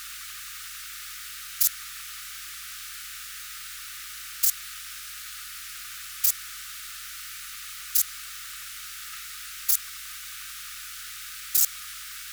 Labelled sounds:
Maquis Bush-cricket (Rhacocleis silvestrii)
- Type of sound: calling song